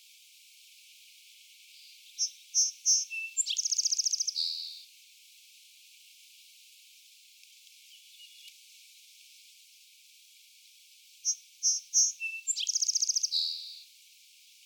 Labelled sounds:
Song Sparrow (Melospiza melodia)
- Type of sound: song